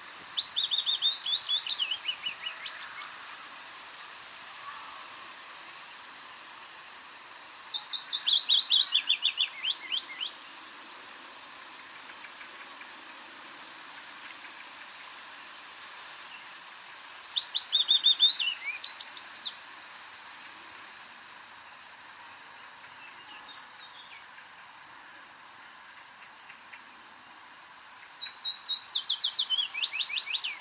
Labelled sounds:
Willow Warbler (Phylloscopus trochilus)
- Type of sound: song